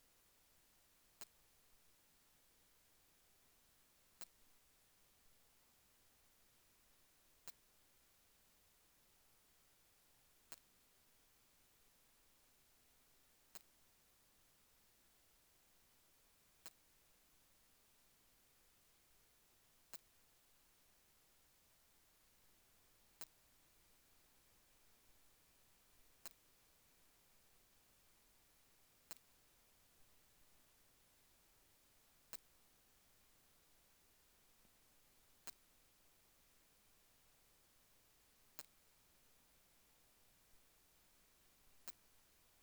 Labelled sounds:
Bellied Bright Bush-cricket (Poecilimon thoracicus)
- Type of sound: ? calling song
- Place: Banat, north of Dubova: 18 km road north of Dacia Romana monument (22° 11' E, 44° 43' N), coll. K.-G. Heller, M. Heller, location:, Romania
- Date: 2008-08-28 12:00